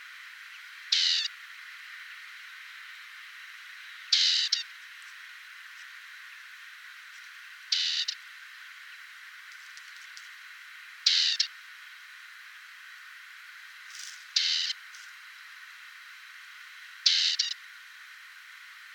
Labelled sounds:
Dartford Warbler (Curruca undata)
- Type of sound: call